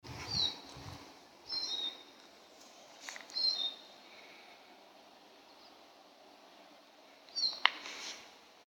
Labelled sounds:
Eurasian Siskin (Spinus spinus)
- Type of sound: alarm call
- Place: Gmina Goczałkowice-Zdrój, pszczyński, śląskie, Poland
- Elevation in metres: 260
- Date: 2015-09-16 08:30